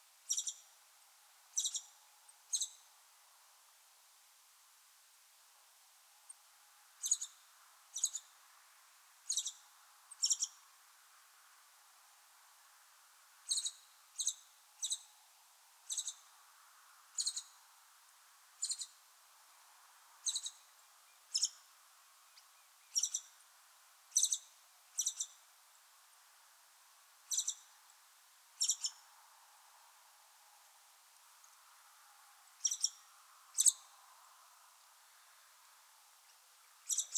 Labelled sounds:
Scimitar-billed Woodcreeper (Drymornis bridgesii)